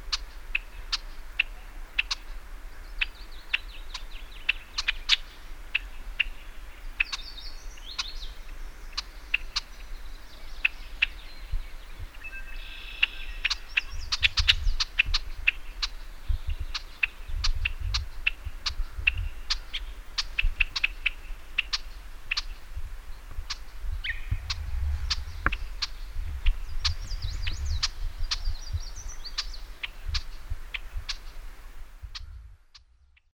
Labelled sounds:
Red-winged Blackbird (Agelaius phoeniceus)
- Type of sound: call